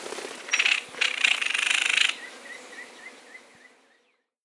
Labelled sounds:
Red-crowned Woodpecker (Melanerpes rubricapillus)
- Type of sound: call
- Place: Mana Dulce, Cundinamarca, Colombia
- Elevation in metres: 380
- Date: 2020-04-02 15:30
- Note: same ind. XC543116